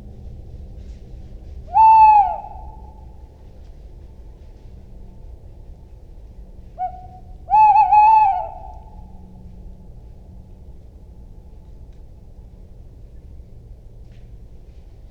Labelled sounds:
Tawny Owl (Strix aluco)
- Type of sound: song